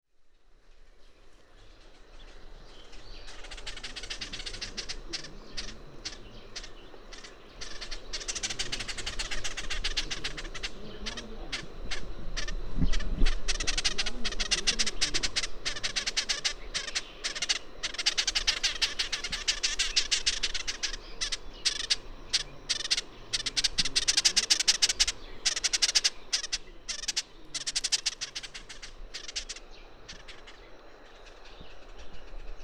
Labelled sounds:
Greater Honeyguide (Indicator indicator)
- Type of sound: alarm call
- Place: Niokolo-Koba National Park, Tambacounda, Tambacounda, Senegal
- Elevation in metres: 70
- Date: 2007-02-07 08:00